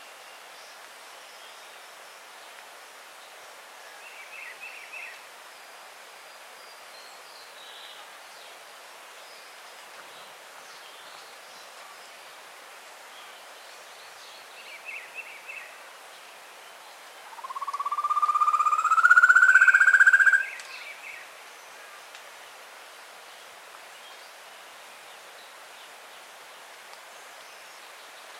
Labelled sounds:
Rufous-tailed Antthrush (Chamaeza ruficauda)
- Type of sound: song